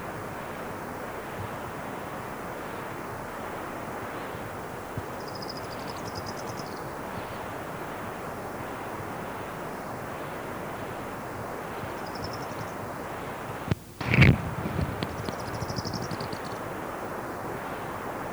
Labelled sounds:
Pale-tailed Canastero (Asthenes huancavelicae)
- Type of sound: song